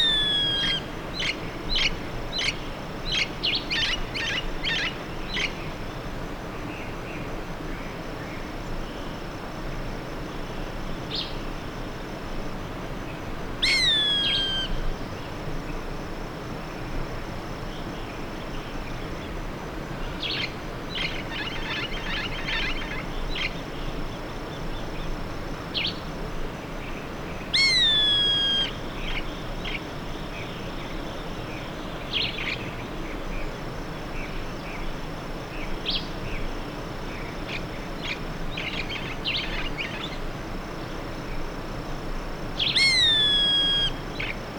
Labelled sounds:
Grey Hawk (Buteo plagiatus)
- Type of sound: call